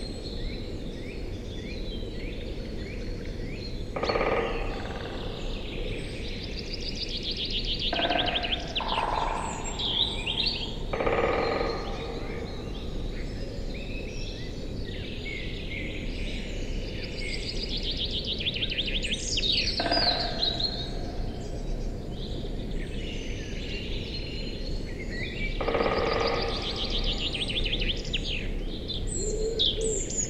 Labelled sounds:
Great Spotted Woodpecker (Dendrocopos major)
- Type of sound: drumming